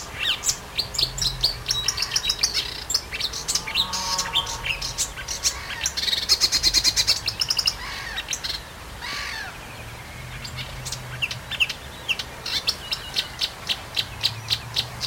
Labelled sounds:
Marsh Warbler (Acrocephalus palustris)
- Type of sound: song